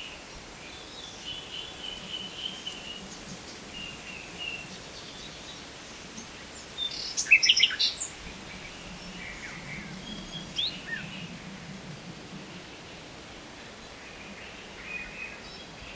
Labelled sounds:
Common Nightingale (Luscinia megarhynchos)
- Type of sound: song